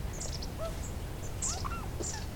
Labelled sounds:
Tundra Swan (Cygnus columbianus)
- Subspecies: bewickii
- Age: adult
- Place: Arrondissement de Bourg-en-Bresse (near Sandrans), Ain, Auvergne-Rhône-Alpes, France
- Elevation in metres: 280
- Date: 2023-12-15 13:30
- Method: in the hand